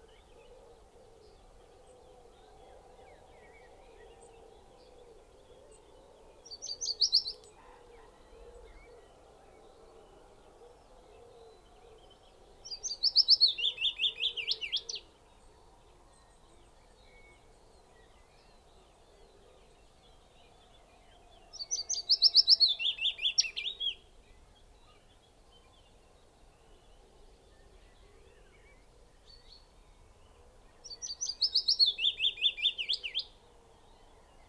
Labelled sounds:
Willow Warbler (Phylloscopus trochilus)
- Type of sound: song